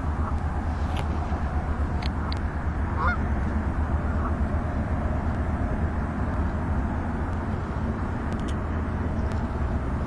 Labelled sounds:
Canada Goose (Branta canadensis)
- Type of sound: call